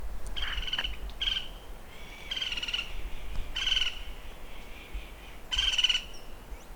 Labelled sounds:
Crimson-mantled Woodpecker (Colaptes rivolii)
- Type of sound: song
- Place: Cundinamarca, Guasca, Reserva Forestal Río Blanco, Finca Carpatos, Palacio, Colombia
- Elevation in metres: 3000
- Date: 2016-01-10 07:00